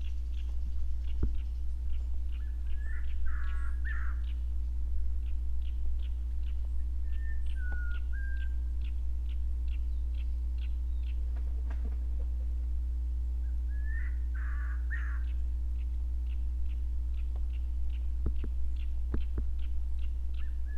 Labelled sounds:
Chestnut-crowned Antpitta (Grallaria ruficapilla)